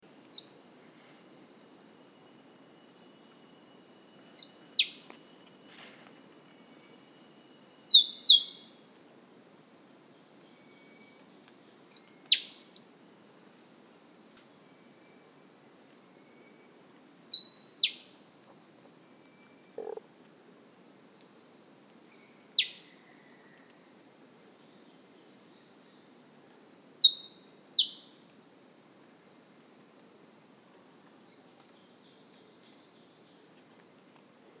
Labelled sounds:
Smoky Robin (Peneothello cryptoleuca)
- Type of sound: call
- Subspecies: cryptoleuca
- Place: Arfak Mountain Trek, near Mokwan Village, West Papua >1800m (approx), Indonesia
- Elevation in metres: 2400
- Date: 2013-08-06 08:55
- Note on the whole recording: Same bird as XC163244, XC163247 in response to playback